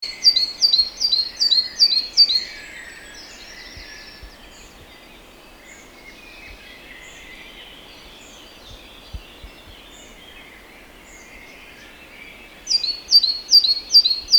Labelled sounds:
Great Tit (Parus major)
- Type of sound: song
- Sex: male
- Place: Arrondissement de Pamiers (near Montferrier), Ariège, Occitanie, France
- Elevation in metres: 700
- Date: 2023-05-14 07:00
- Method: in the hand